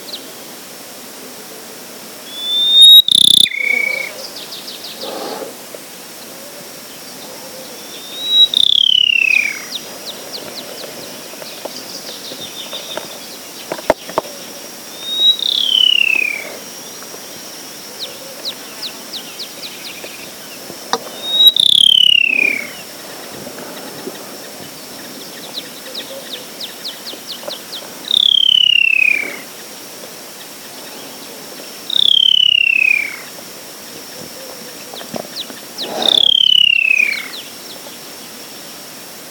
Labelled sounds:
African Rock Pipit (Anthus crenatus)
- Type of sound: song